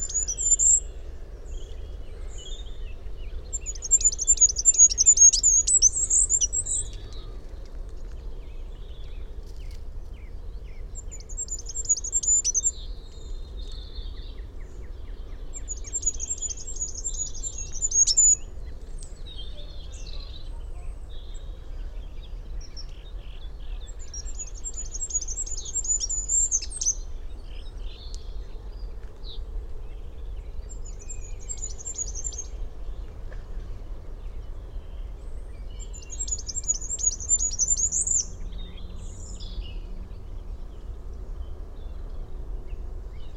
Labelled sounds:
Goldcrest (Regulus regulus)
- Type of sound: song